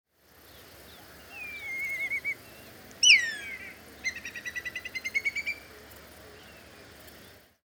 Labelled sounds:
Whistling Kite (Haliastur sphenurus)
- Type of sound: song
- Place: Karumba, Carpentaria Shire, Queensland, Australia
- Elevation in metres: 0
- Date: 2022-02-03 08:30